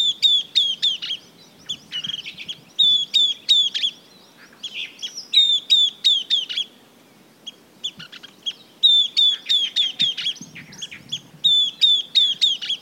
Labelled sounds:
Southern Beardless Tyrannulet (Camptostoma obsoletum)
- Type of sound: song